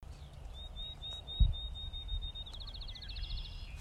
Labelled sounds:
Field Sparrow (Spizella pusilla)
- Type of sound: song
- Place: Pelee (near Kingsville), Essex County, Ontario, Canada
- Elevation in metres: 180
- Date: 2020-05-01 06:01